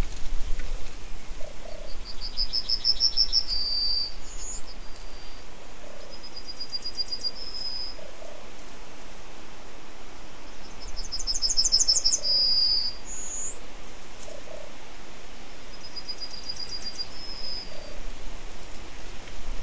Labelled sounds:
Yellowhammer (Emberiza citrinella)
- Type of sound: song